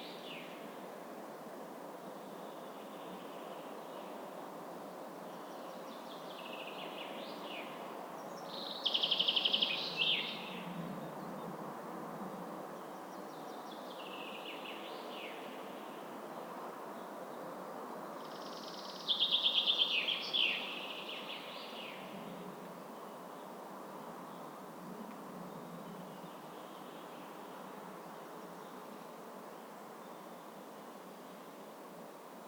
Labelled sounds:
Common Chaffinch (Fringilla coelebs)
- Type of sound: song